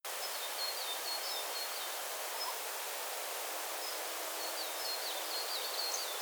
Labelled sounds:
Coal Tit (Periparus ater)
- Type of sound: call
- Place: Baikal Ringing Station, Tankhoy, Irkutsk, Russian Federation
- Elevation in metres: 440
- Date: 2018-05-15 08:25